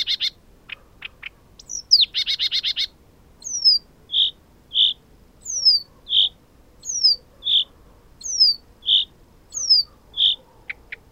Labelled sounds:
Blyth's Reed Warbler (Acrocephalus dumetorum)
- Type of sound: song